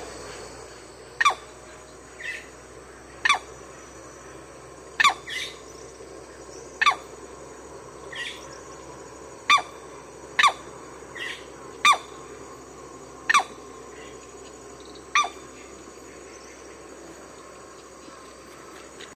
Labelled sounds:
Limpkin (Aramus guarauna)
- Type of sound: call